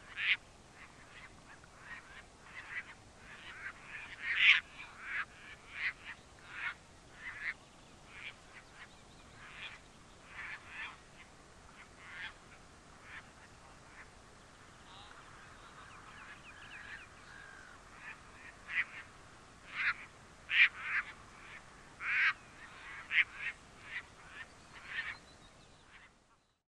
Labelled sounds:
Caspian Tern (Hydroprogne caspia)
- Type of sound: call